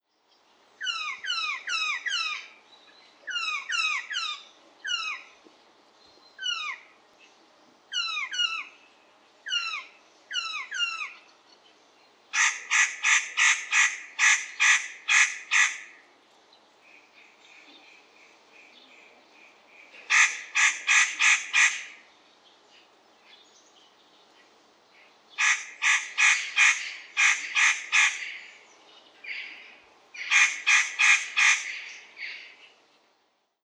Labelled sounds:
Spotted Nutcracker (Nucifraga caryocatactes)
- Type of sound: call
- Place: Umeå stad, Västerbottens län, Sweden
- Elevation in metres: 10
- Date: 2021-07-13 07:00